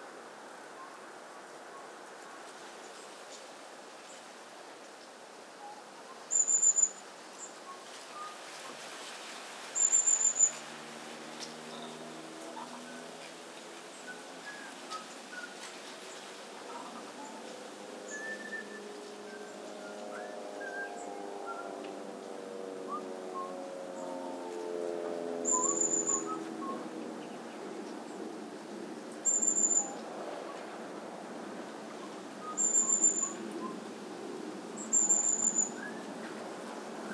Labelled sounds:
Long-tailed Tit (Aegithalos caudatus)
- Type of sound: call